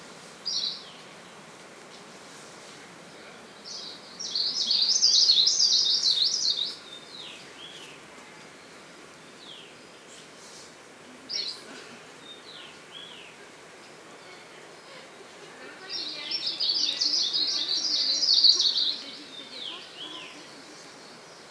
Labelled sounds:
Two-barred Warbler (Phylloscopus plumbeitarsus)
- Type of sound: call, song
- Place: Road to Teplie Ozera, Irkutsk Oblast, Russian Federation
- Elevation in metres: 480
- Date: 2019-06-20 05:00